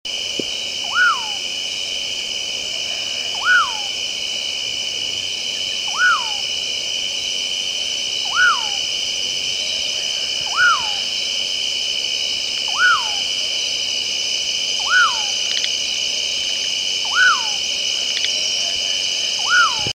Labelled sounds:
Pauraque (Nyctidromus albicollis)
- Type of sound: song
- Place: Bosque Chagra I / Comunidad Guacamayo - Araracuara ; Solano, Caqueta, Colombia
- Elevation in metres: 130
- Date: 2022-02-16 19:30